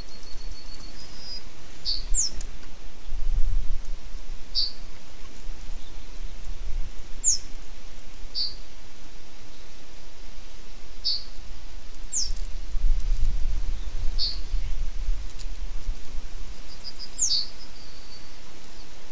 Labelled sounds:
Yellowhammer (Emberiza citrinella)
- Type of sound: call